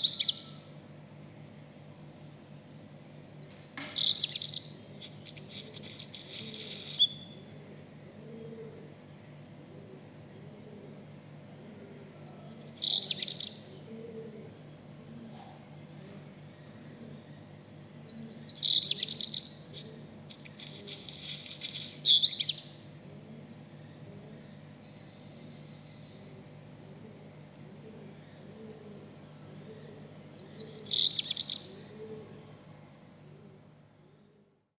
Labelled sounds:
Black Redstart (Phoenicurus ochruros)
- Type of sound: song